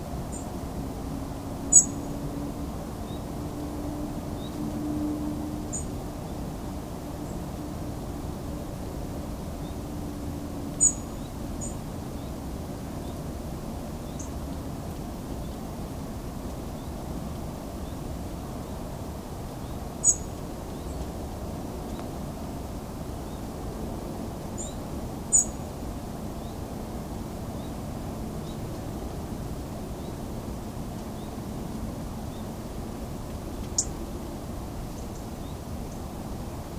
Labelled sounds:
European Robin (Erithacus rubecula)
- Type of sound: "srii" call, call
- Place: Buc, Yvelines, Île-de-France, France
- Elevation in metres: 150
- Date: 2019-08-21 07:00